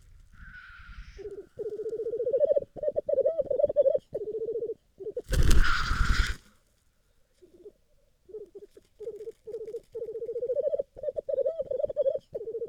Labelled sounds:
Black Grouse (Lyrurus tetrix)